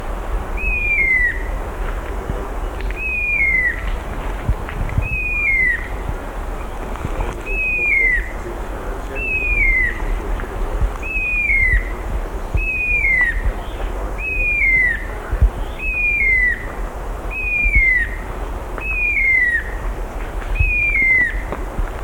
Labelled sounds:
Chestnut-sided Shrike-Vireo (Vireolanius melitophrys)
- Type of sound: Song
- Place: La Cumbre, Oaxaca, Mexico
- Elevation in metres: 2800
- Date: 1995-02-27